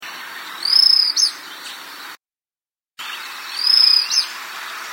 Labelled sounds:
Plain Inezia (Inezia inornata)
- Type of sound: song?
- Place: Botanical garden of Santa Cruz, Santa Cruz, Bolivia
- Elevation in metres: 350
- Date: 1995-09-17 6:05
- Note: Certainty: 95%. Not properly seen. Just after dawn